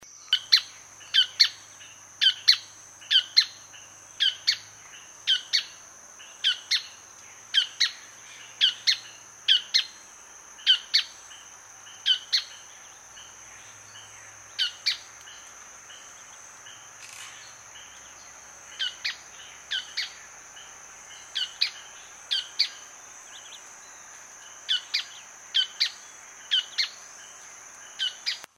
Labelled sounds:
Hoary-throated Spinetail (Synallaxis kollari)
- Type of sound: song
- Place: Roraima. Rio Uraricoera. Ferry on RR-319, Brazil
- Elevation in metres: 70
- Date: 2001-07-13 08:39